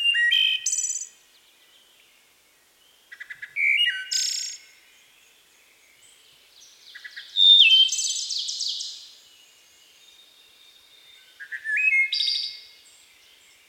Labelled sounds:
Wood Thrush (Hylocichla mustelina)
- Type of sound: song